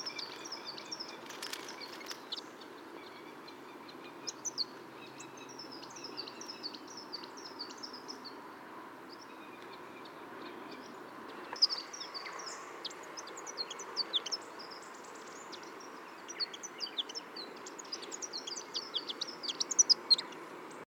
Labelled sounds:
Yellow-rumped Thornbill (Acanthiza chrysorrhoa)
- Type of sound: Call